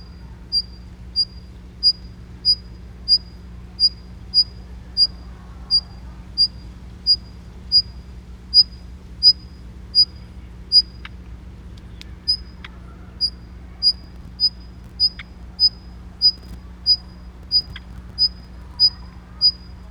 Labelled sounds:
Daurian Redstart (Phoenicurus auroreus)
- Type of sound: call